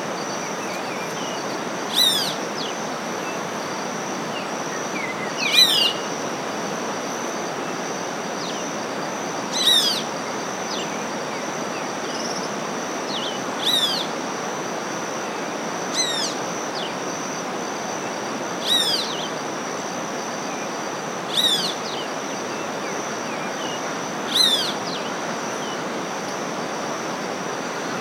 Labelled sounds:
Great Kiskadee (Pitangus sulphuratus)
- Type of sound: call